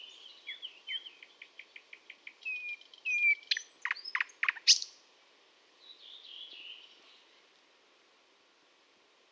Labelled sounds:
Thrush Nightingale (Luscinia luscinia)
- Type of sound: song
- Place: Tähtvere Parish, Tartu maakond, Estonia
- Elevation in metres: 30
- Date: 2020-07-05 21:00